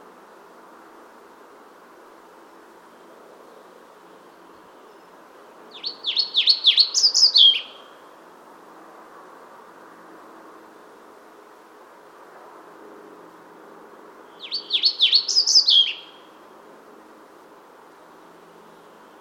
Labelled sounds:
European Pied Flycatcher (Ficedula hypoleuca)
- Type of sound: song